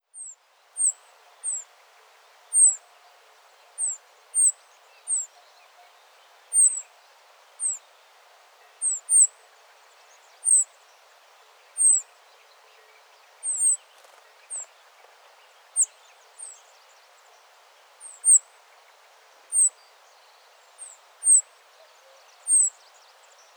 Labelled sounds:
Rock Bunting (Emberiza cia)
- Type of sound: alarm call
- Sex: female, male
- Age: adult
- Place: Villablino (near Lumajo), León, Castile and León, Spain
- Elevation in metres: 1500
- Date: 2023-05-31 09:30
- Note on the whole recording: Pair very stressed by my presence, probably with nest nearby. The female had food (grasshoppers) in her beak